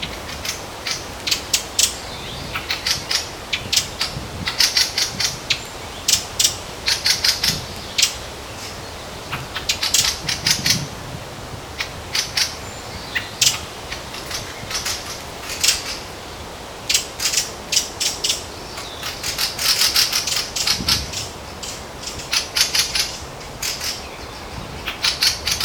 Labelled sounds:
Fieldfare (Turdus pilaris)
- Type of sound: alarm call